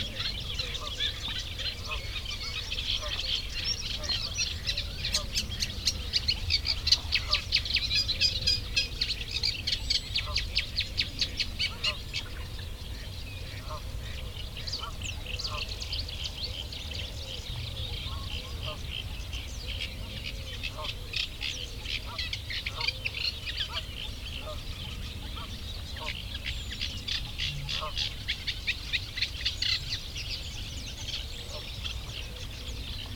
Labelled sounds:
Eurasian Reed Warbler (Acrocephalus scirpaceus)
- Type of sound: song